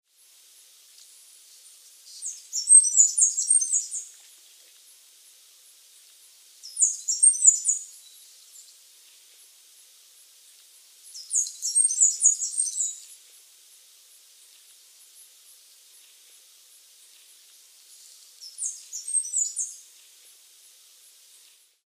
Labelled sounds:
Orange-billed Sparrow (Arremon aurantiirostris)
- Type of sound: song
- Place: Mindo, Pichincha, Ecuador
- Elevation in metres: 1200
- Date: 2013-12-05 09:56